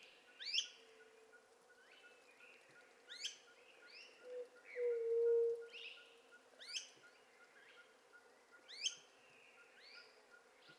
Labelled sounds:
Nutting's Flycatcher (Myiarchus nuttingi)
- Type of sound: dawn song